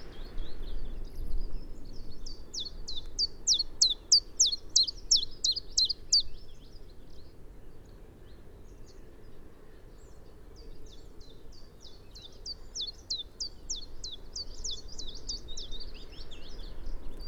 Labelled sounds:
Common Chiffchaff (Phylloscopus collybita)
- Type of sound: song
- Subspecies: collybita
- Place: Ryedale District, (near West Lutton), North Yorkshire, England, United Kingdom
- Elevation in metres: 100
- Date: 2022-04-13 08:58